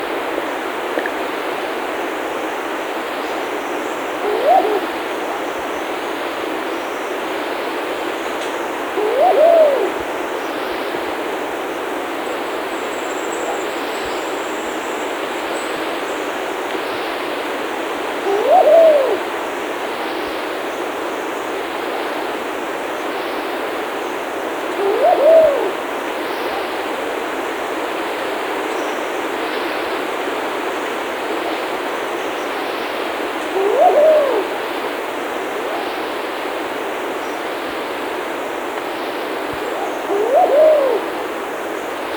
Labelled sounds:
Green Imperial Pigeon (Ducula aenea)
- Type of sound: call
- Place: Sulawesi: Tangkoko lowlands, Indonesia
- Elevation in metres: 30
- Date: 1997-07-18
- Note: Some low-frequency filtering to get rid of some of the wind noise